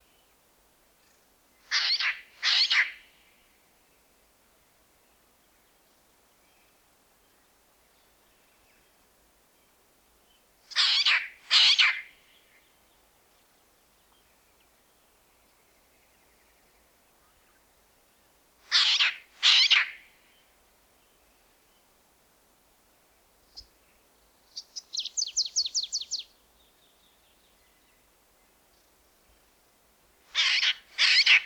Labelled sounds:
Hartlaub's Spurfowl (Pternistis hartlaubi)
- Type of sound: call
- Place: Spitzkoppe, Namibia
- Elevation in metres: 1100
- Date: 2018-11-02 06:30